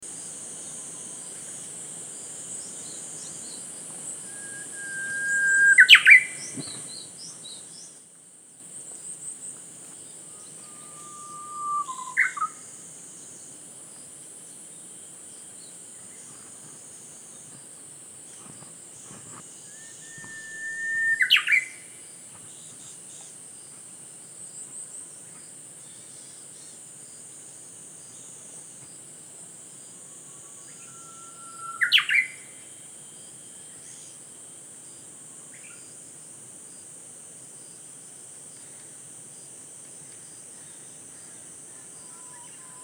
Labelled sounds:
Japanese Bush Warbler (Horornis diphone)
- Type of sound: drumming, song
- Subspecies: restrictus
- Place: Oku area, Kunigami, Okinawa Prefecture, Japan
- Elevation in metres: 190
- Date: 2013-06-13 15:59